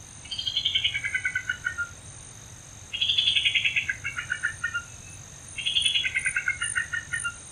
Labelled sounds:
Little Greenbul (Eurillas virens)
- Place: Bakoumba, Lekoko, Haut-Ogooue, Gabon
- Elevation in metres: 600
- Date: 2021-04-18 10:00